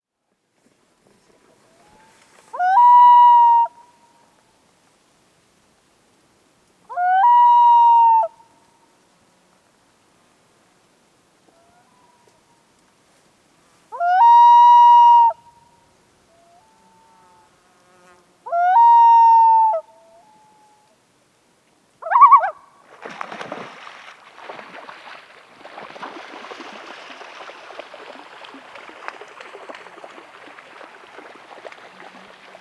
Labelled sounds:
Common Loon (Gavia immer)
- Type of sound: song
- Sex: male
- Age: adult
- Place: Kenai Peninsula Borough, Alaska, United States
- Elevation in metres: 90
- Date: 2023-07-31 17:00